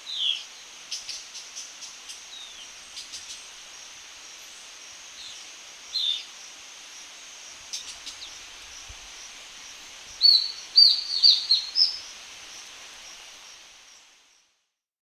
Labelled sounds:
Magdalena Antbird (Sipia palliata)